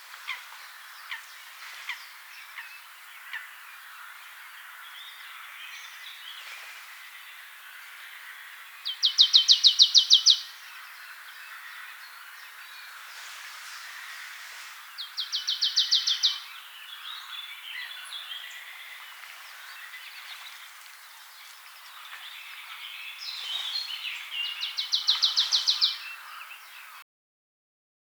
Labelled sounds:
Marsh Tit (Poecile palustris)
- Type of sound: song